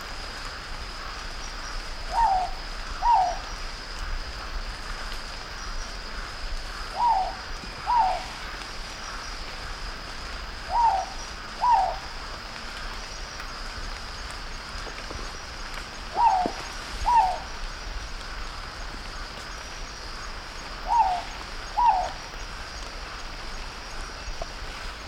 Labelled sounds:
Papuan Boobook (Ninox theomacha)
- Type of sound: song